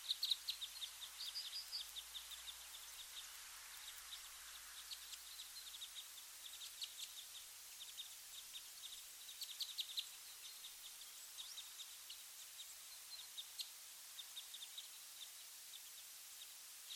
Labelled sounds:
Red Crossbill (Loxia curvirostra)